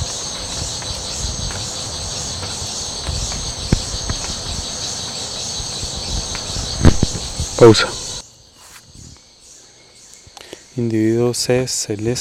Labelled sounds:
Long-billed Hermit (Phaethornis longirostris)
- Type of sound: song